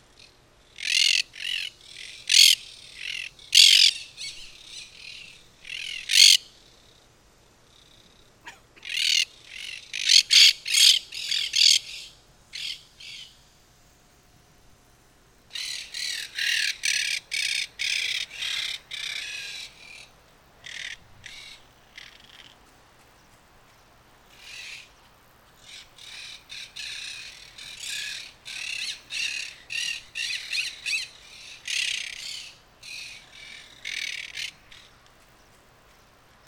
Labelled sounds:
Monk Parakeet (Myiopsitta monachus)
- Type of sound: call